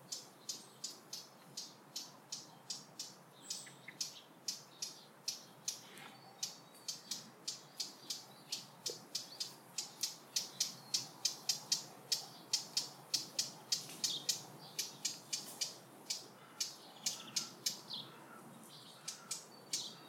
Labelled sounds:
Eurasian Blackcap (Sylvia atricapilla)
- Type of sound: call